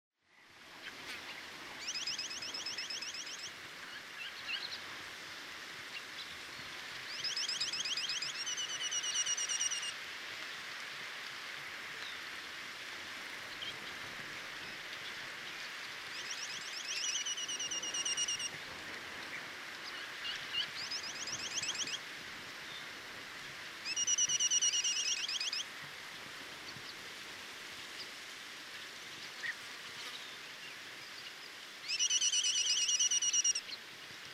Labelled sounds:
Tinkling Cisticola (Cisticola rufilatus)
- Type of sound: song
- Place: Plains north of Lumwana, North-Western province, Zambia
- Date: 2019-09-17 12:00